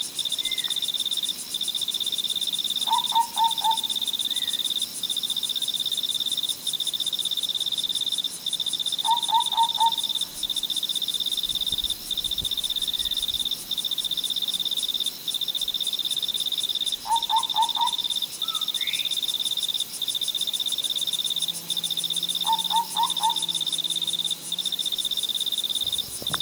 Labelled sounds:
Taiwan Scimitar Babbler (Pomatorhinus musicus)